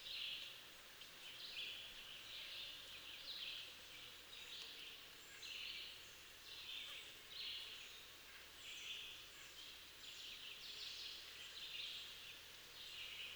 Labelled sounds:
Cerulean Warbler (Setophaga cerulea)
- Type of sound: song